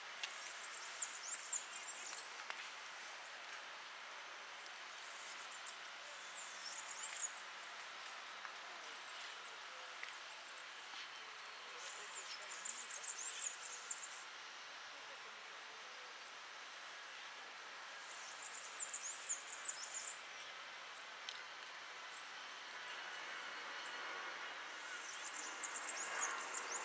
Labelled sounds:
Blue-grey Tanager (Thraupis episcopus)
- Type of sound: song
- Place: Naval Hospital, Callao, Peru
- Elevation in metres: 60
- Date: 2017-01-17 17:00